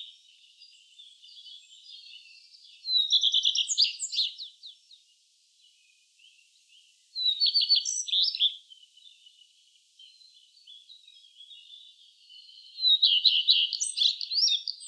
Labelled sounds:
Common Redstart (Phoenicurus phoenicurus)
- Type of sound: song